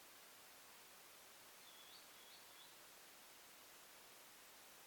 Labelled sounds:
Green Sandpiper (Tringa ochropus)
- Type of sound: nocturnal flight call
- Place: Wilhelminaoord, Westerveld, Drenthe, Netherlands
- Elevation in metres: 10
- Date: 2022-08-22 02:54